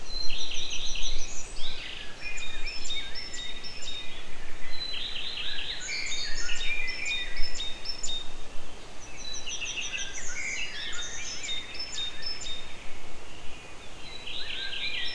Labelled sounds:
Common Redstart (Phoenicurus phoenicurus)
- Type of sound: song
- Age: adult
- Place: Dubrava, Brescki rajon, Brest Region, Belarus
- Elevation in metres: 160
- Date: 2021-05-20 05:00